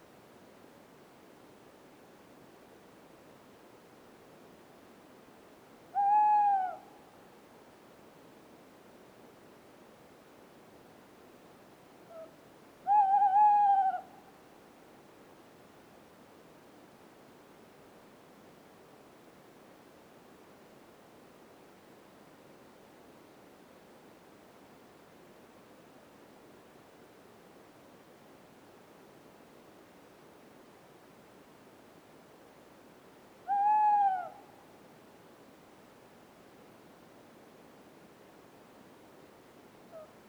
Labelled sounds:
Tawny Owl (Strix aluco)
- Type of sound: song